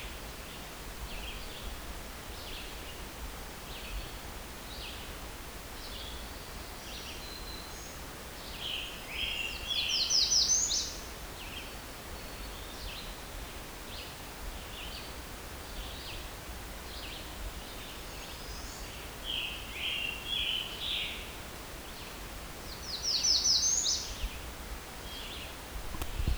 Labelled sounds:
American Redstart (Setophaga ruticilla)
- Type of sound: song